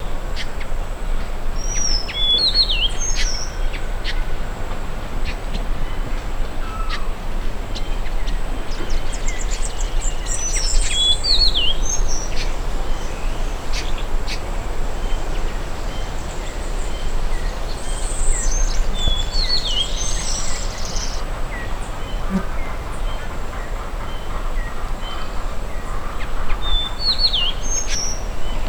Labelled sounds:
Sakalava Weaver (Ploceus sakalava)
- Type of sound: call, song
- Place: Antsiranana Urban, Antsiranana Province, Madagascar
- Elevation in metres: 2
- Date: 2020-08-24 07:45